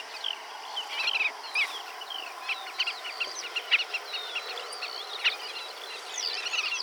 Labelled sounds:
Collared Pratincole (Glareola pratincola)
- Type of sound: call, flight call, song
- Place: Arles, Bouches-du-Rhône, Provence-Alpes-Côte d'Azur, France
- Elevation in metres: 0
- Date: 2017-07-09 16:00